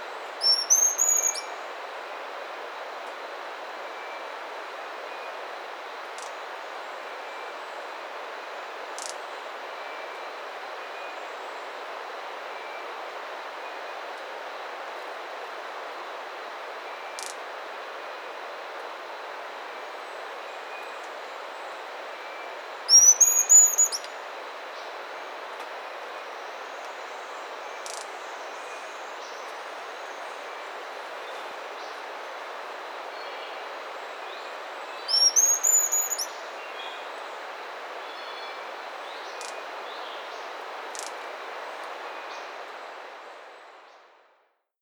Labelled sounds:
Bronze-olive Pygmy Tyrant (Pseudotriccus pelzelni)
- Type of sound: call